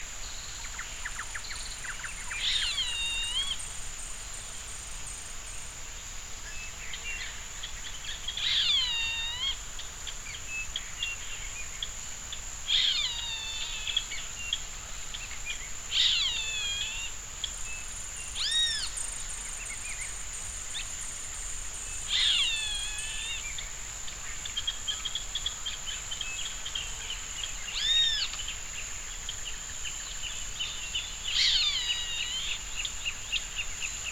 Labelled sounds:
Roadside Hawk (Rupornis magnirostris)
- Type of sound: ID certainty 100%. (Archiv. tape 377 side B track 13 seq. A)